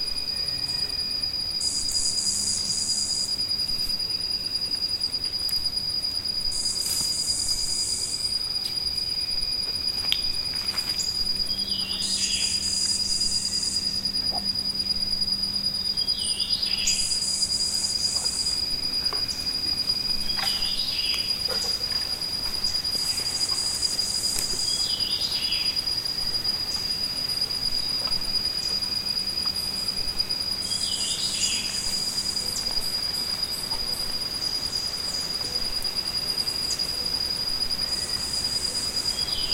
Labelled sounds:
Speckle-breasted Wren (Pheugopedius sclateri)